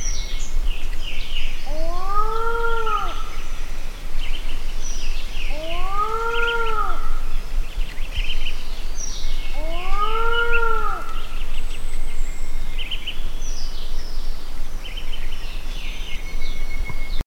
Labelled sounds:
Blyth's Tragopan (Tragopan blythii)
- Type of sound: song